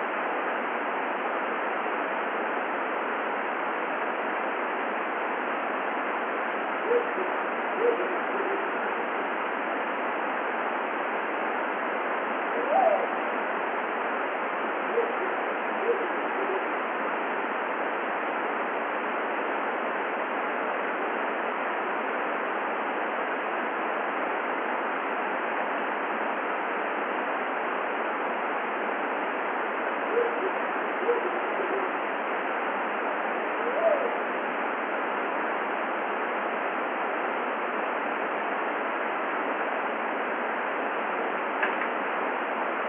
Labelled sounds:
African Wood Owl (Strix woodfordii)
- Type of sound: call